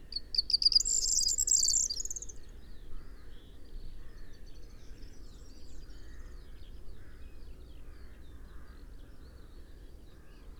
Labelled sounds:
Corn Bunting (Emberiza calandra)
- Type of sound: song